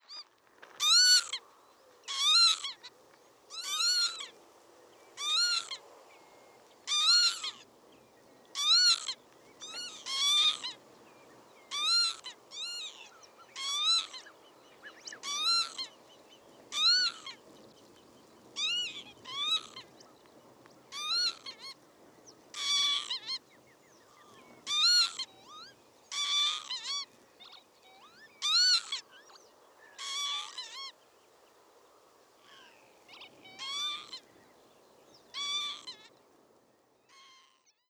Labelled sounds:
Northern Lapwing (Vanellus vanellus)
- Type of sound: call, song
- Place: Arrondissement des Sables-d'Olonne (near La Barre-de-Monts), Vendée, Pays de la Loire, France
- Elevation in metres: 0
- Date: 2021-04-21 10:39